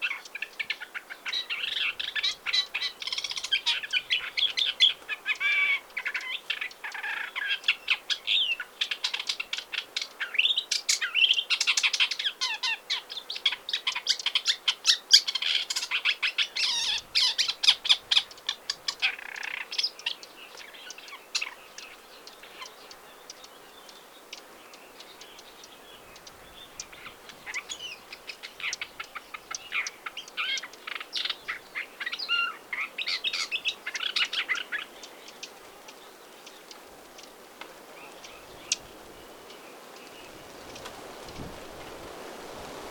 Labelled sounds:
Isabelline Shrike (Lanius isabellinus)
- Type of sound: song